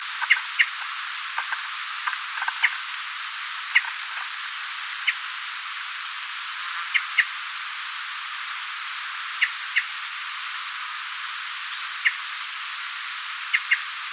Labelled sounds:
Red Crossbill (Loxia curvirostra)
- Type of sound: call
- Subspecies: guillemardi
- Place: Mount Olympos, Limassol, Cyprus
- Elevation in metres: 1800
- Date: 2016-07-28 16:00
- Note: calls of 2 juv and 1 female, calling bird in recording probably juv, very soft calls given by these birds